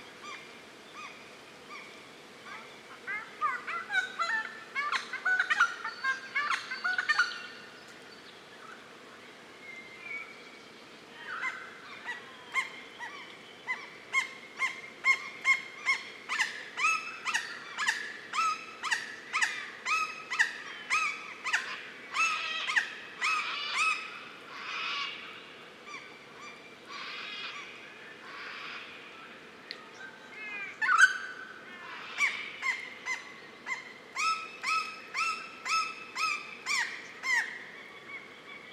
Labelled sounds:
Noisy Friarbird (Philemon corniculatus)